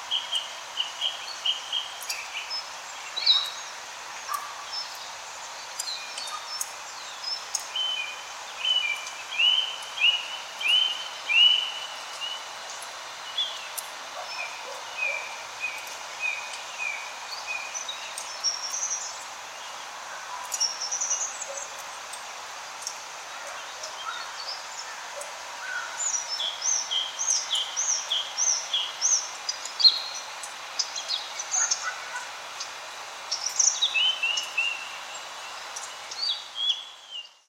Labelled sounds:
Song Thrush (Turdus philomelos)
- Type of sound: song